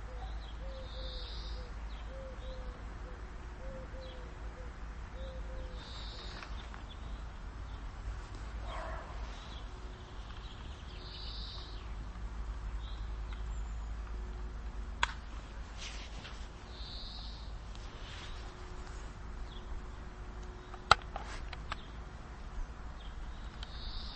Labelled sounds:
European Greenfinch (Chloris chloris)
- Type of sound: song